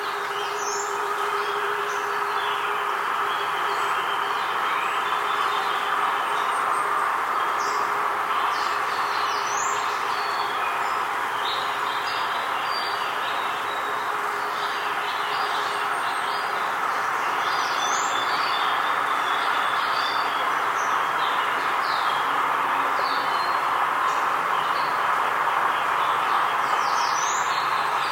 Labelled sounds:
American Redstart (Setophaga ruticilla)
- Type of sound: song
- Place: Yard, Croton, New York, United States
- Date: 2014-05-23 05:55
- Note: Migrant, slightly odd song